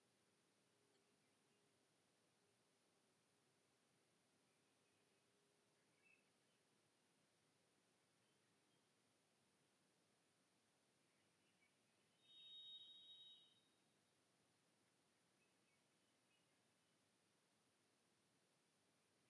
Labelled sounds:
Varied Thrush (Ixoreus naevius)
- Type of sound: song